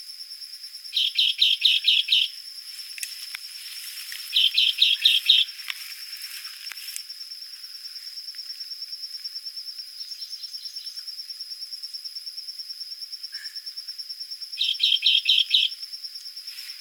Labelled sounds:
Small Ground Finch (Geospiza fuliginosa)
- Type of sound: call